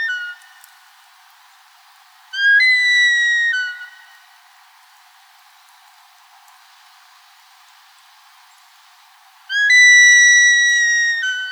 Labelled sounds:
Chaco Eagle (Buteogallus coronatus)
- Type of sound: song